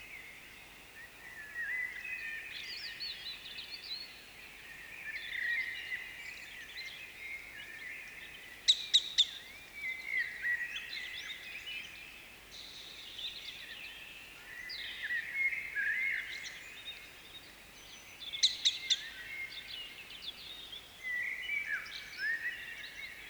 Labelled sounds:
Green Sandpiper (Tringa ochropus)
- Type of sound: flight call, nocturnal flight call, pii-pii-pii
- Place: Hov, Uppsala, Uppsala län, Sweden
- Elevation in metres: 30
- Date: 2021-05-22 02:39